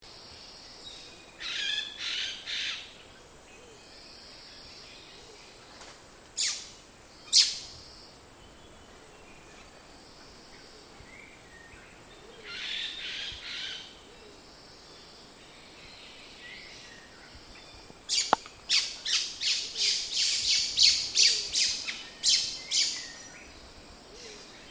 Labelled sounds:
Streak-breasted Bulbul (Hypsipetes siquijorensis)
- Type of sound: call
- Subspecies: siquijorensis
- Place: Siquijor; Bandila, Philippines
- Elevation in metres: 500
- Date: 2010-05-11
- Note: Previously published on AVoCet as AV10798. Certainty: 100%. ID determined by: not specifically indicated; recordist normally sees birds recorded and indicates if any question. GPS: recordist's estimate